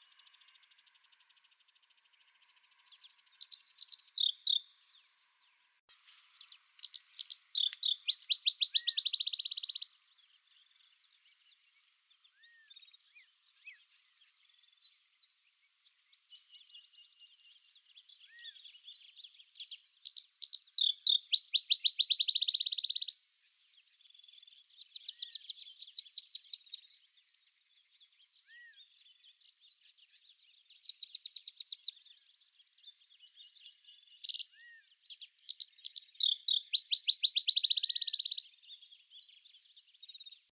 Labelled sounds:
Botteri's Sparrow (Peucaea botterii)
- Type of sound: song